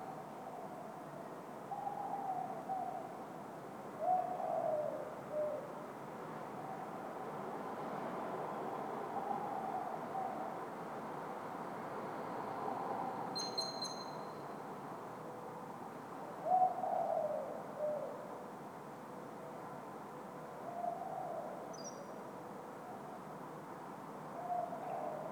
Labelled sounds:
Chinese Blackbird (Turdus mandarinus)